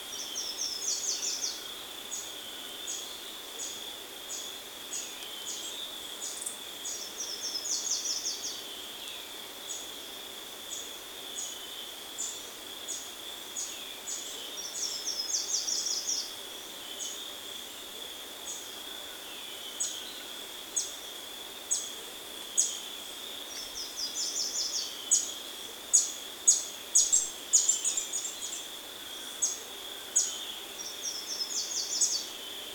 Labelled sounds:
Slate-throated Whitestart (Myioborus miniatus)
- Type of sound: song
- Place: La Cristalina (Neira, Caldas), Colombia
- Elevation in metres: 2500
- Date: 2024-02-27 06:01